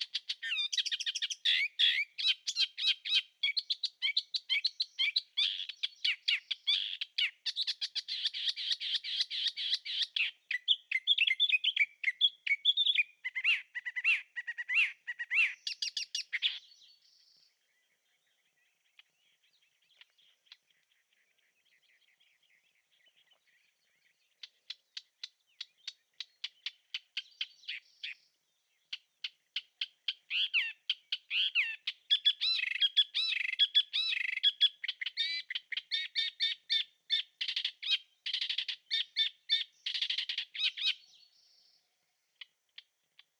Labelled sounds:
Thick-billed Warbler (Arundinax aedon)
- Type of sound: song